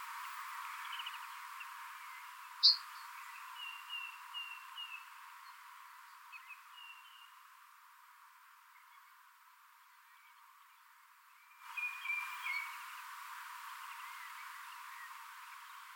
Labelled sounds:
Yellowhammer (Emberiza citrinella)